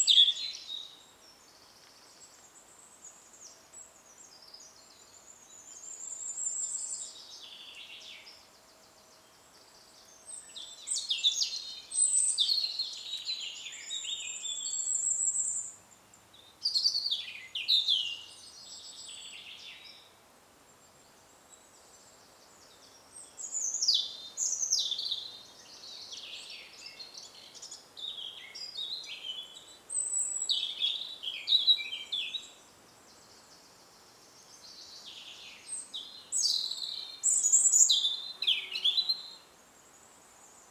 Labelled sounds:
European Robin (Erithacus rubecula)
- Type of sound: song